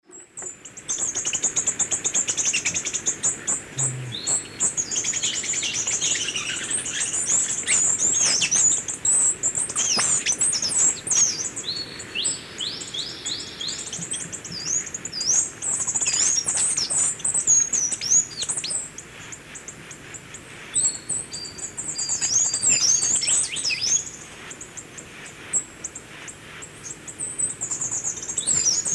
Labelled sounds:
Black-capped Hemispingus (Kleinothraupis atropileus)
- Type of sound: call
- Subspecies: atropileus
- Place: Napo: pass of Cord. de los Guacamayos, Ecuador
- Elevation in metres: 2300
- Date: 1995-03-13 07:55